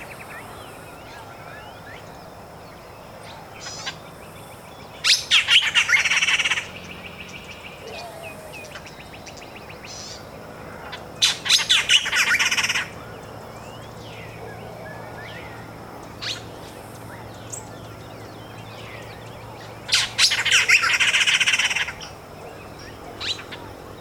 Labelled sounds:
Black-headed Saltator (Saltator atriceps)
- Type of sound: song